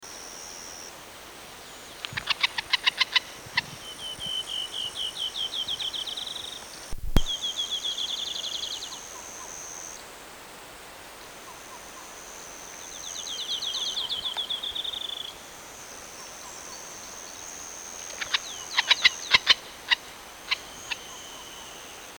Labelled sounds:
Madagascar Snipe (Gallinago macrodactyla)
- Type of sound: call
- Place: Ranomafana National Park, Vohiparara, Madagascar
- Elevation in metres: 1100
- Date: 1993-10-26